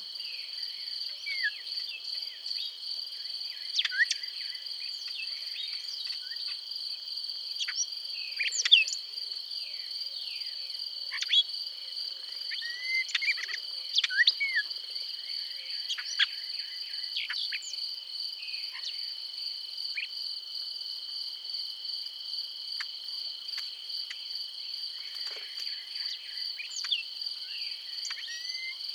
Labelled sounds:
Hooded Oriole (Icterus cucullatus)